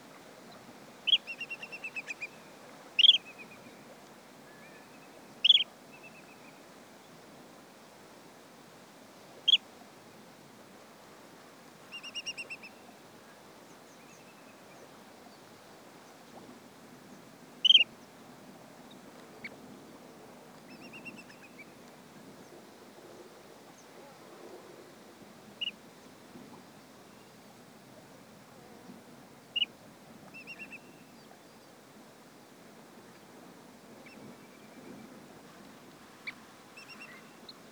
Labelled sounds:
Lesser Sand Plover (Charadrius mongolus)